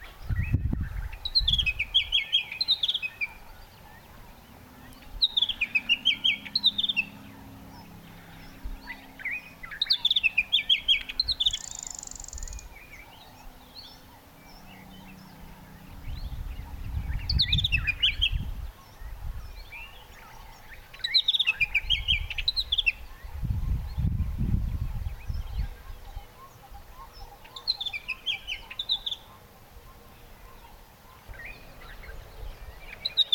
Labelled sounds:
Chestnut-vented Warbler (Curruca subcoerulea)
- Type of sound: song
- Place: Biddulphsberg, Senekal, Free State, South Africa
- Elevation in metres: 1600
- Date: 2018-09-19 07:00